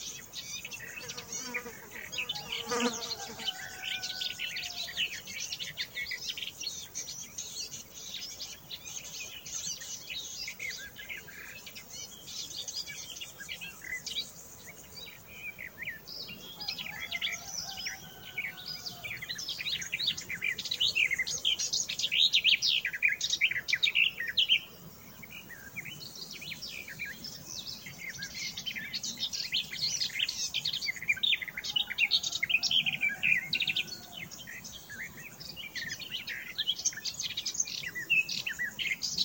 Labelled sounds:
Garden Warbler (Sylvia borin)
- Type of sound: song